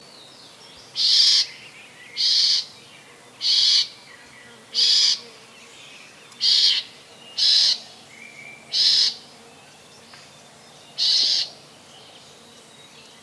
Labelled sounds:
Sinaloa Wren (Thryophilus sinaloa)
- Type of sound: call
- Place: El Jacal de San Antonio area, Colima, Mexico
- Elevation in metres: 1000
- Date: 2002-03-27 09:00